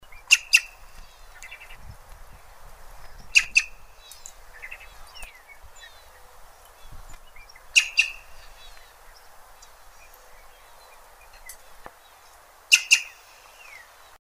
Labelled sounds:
White-tailed Jay (Cyanocorax mystacalis)
- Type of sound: call
- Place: Bosque de Pómac, Lambayeque, Peru
- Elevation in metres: 80
- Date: 2011-01-09